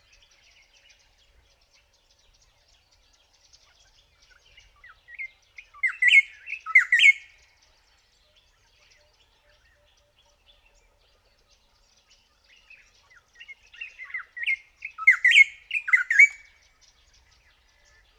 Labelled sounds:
White-browed Robin-Chat (Cossypha heuglini)
- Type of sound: song